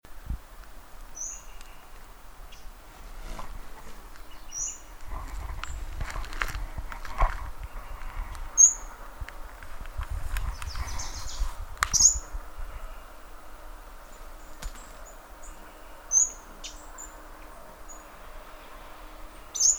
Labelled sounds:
Pacific-slope Flycatcher (Empidonax difficilis)
- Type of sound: call
- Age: nestling
- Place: 10 km south of Mesachie Lake, Vancouver Island, BC, Canada
- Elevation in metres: 10
- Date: 2012-08-02 06:42
- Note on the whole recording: PSFL fledgling with buffy wingbars, no gape anymore, but breast feathers scruffy and messy. Recorded on a Marantz PMD661 recorder using a Sennheiser ME66 microphone